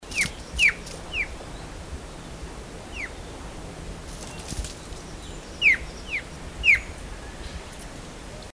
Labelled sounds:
Grey-winged Blackbird (Turdus boulboul)
- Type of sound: call
- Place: Bhowali, Uttarakhand, India
- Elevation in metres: 1700
- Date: 2011-02-28